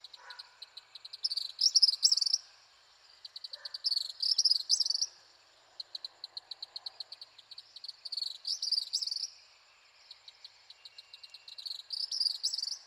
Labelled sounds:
Tropical Kingbird (Tyrannus melancholicus)
- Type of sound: song
- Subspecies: satrapa
- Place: Privanzas Los Mochis Ahome, Sinaloa, Mexico
- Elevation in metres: 10
- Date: 2020-06-27 06:00